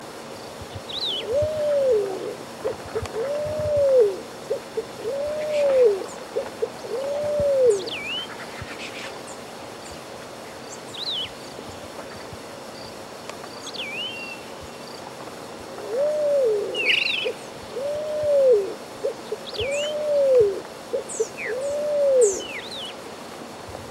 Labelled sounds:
Pale-vented Pigeon (Patagioenas cayennensis)
- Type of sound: song
- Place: Serra da Canastra, Minas Gerais, Brazil
- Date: 2004-08-01 07:45
- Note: ID certainty 100%. (Archiv. tape 328 side B track 43 seq. B)